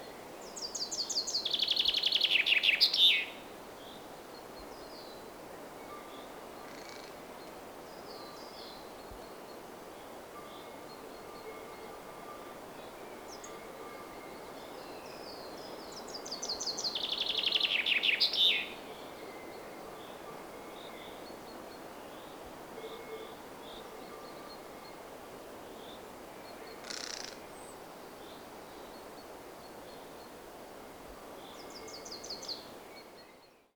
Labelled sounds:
Common Chaffinch (Fringilla coelebs)
- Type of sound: song